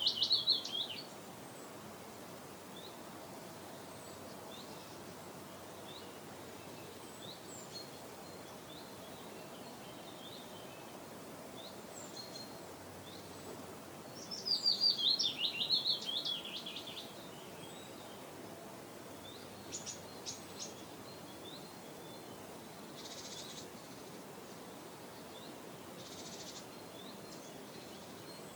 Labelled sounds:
Willow Warbler (Phylloscopus trochilus)
- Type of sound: song